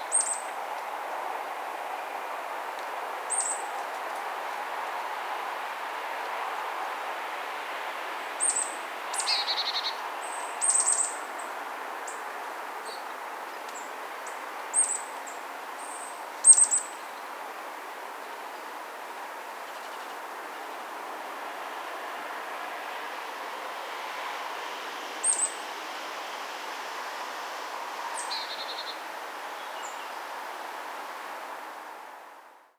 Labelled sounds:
Marsh Tit (Poecile palustris)
- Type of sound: call